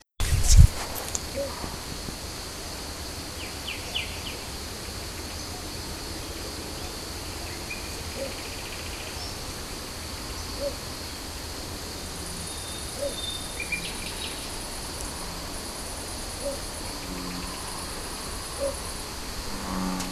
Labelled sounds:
Little Bittern (Ixobrychus minutus)
- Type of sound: song
- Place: Dosolo (near Villastrada), Provincia di Mantova, Lombardia, Italy
- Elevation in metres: 20
- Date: 2020-05-27 21:18